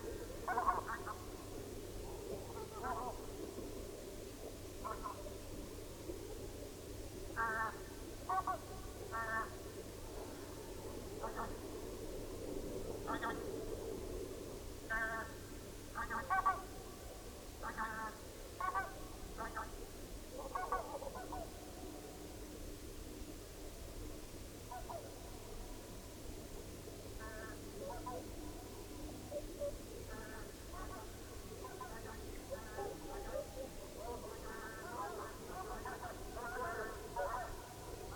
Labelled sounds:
Taiga Bean Goose (Anser fabalis)